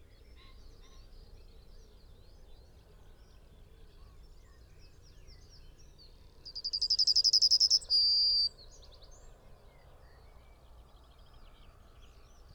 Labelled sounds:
Yellowhammer (Emberiza citrinella)
- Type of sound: song